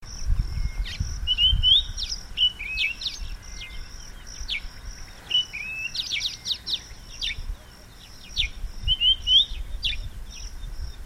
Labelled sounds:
White-browed Scrub Robin (Cercotrichas leucophrys)
- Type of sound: song
- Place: Camdeboo Local Municipality, Western District, Eastern Cape, South Africa
- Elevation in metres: 900
- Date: 2020-03-20 15:00